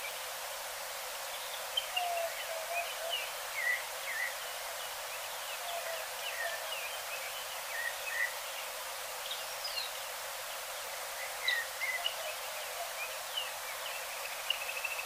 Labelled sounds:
Yellow-legged Tinamou (Crypturellus noctivagus)
- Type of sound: song
- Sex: male
- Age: adult
- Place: Crato, Ceará, Brazil
- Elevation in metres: 900
- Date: 2019-11-29 05:30
- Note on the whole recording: Área de ocorrência de Zabelê na Chapada do Araripe